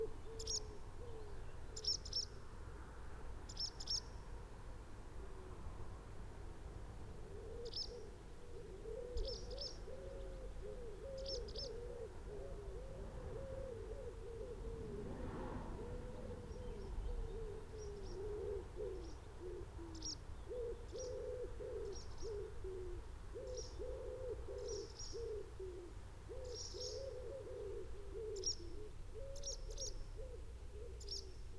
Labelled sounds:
Barn Swallow (Hirundo rustica)
- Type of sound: alarm call, call, flight call
- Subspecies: rustica
- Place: Ryedale District, (near Helperthorpe), North Yorkshire, England, United Kingdom
- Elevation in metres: 80
- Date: 2021-08-24 06:08